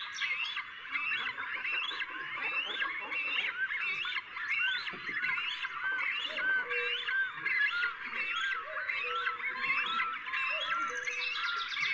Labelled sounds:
Great Cormorant (Phalacrocorax carbo)